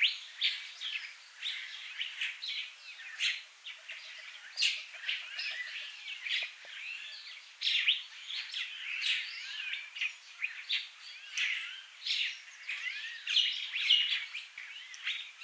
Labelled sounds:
Bronze-tailed Starling (Lamprotornis chalcurus)